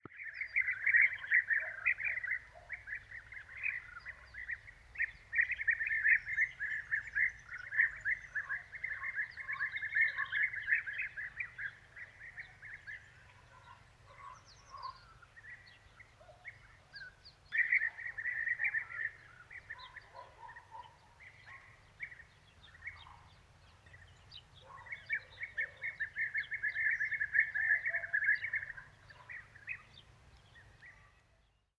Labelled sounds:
European Bee-eater (Merops apiaster)
- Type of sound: song
- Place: Baix Llobregat (near Sant Boi de Llobregat), Barcelona, Catalunya, Spain
- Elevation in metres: 50
- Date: 2020-04-25 16:30